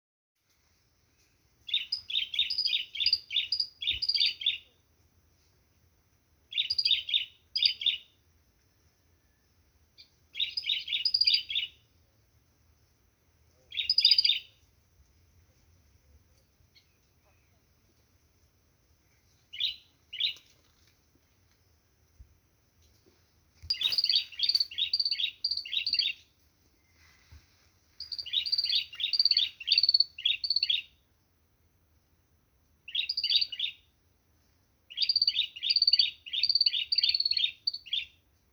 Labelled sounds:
Bar-throated Apalis (Apalis thoracica)
- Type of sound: aberrant, call, song
- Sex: female, male
- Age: adult
- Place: Sing'isi, Meru, Arusha Region, Tanzania
- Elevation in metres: 1900
- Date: 2021-02-06 11:00